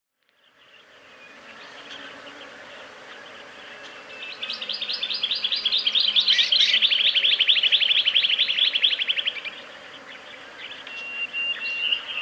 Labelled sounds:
White-winged Triller (Lalage tricolor)
- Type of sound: song
- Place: White Cliffs, Central Darling Shire Council, New South Wales, Australia
- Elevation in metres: 160
- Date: 2020-08-25 16:00